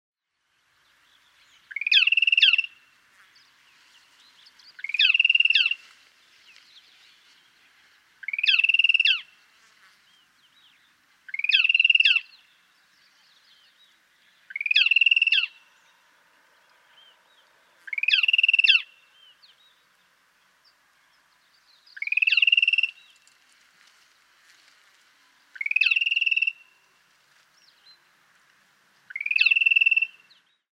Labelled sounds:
Brubru (Nilaus afer)
- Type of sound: song and call
- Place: Liben plain, Ethiopia
- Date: 2015-12-13 10:30